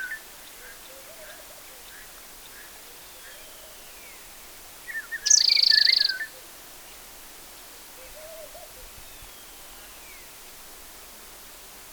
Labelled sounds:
Herero Chat (Namibornis herero)
- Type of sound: song